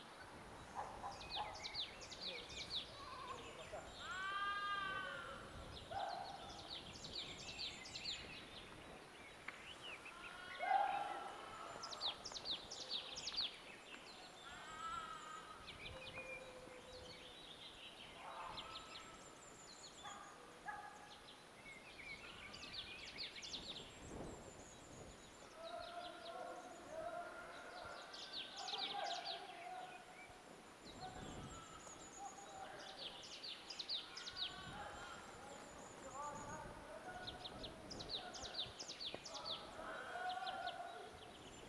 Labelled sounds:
Coal Tit (Periparus ater)
- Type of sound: song
- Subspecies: atlas
- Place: Park Okaimden منتزه أوكيمدن (near Igunane), Al Haouz, Marrakech-Safi, Morocco
- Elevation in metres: 2300
- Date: 2022-03-03 12:30